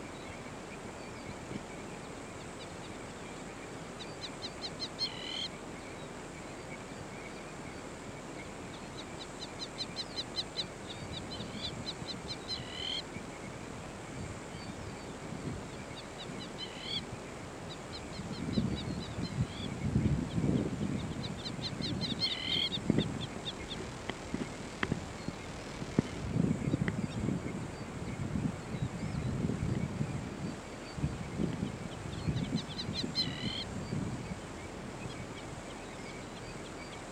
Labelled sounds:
Black-winged Lapwing (Vanellus melanopterus)
- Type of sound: song